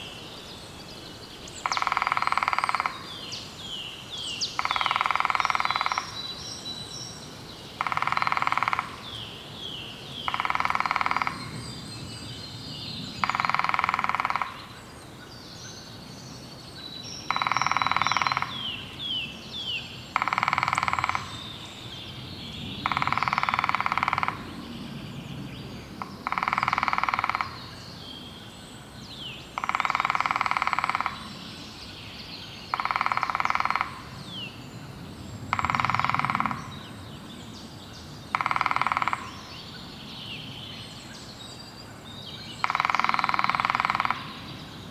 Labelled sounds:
Lesser Spotted Woodpecker (Dryobates minor)
- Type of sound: drumming